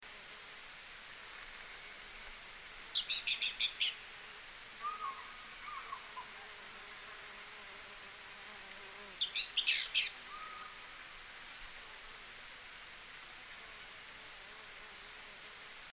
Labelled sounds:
Böhm's Flycatcher (Muscicapa boehmi)
- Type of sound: call, song
- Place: Kasanka National Park, Zambia
- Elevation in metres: 1200
- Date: 2023-04-10 10:00